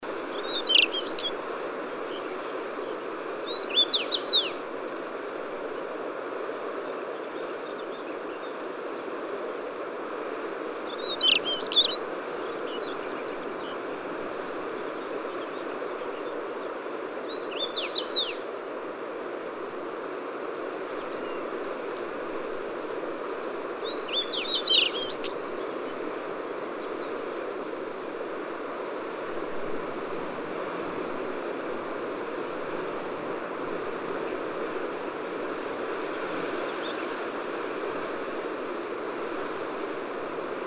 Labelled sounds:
Stejneger's Stonechat (Saxicola stejnegeri)
- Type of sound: song
- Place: near Uliastai, Mongolia
- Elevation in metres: 2560
- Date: 2013-05-29 06:30